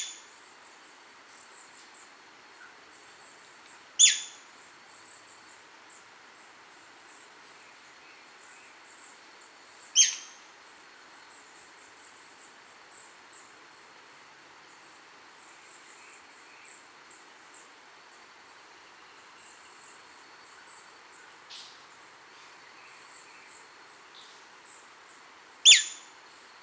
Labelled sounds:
Russet-winged Spadebill (Platyrinchus leucoryphus)
- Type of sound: call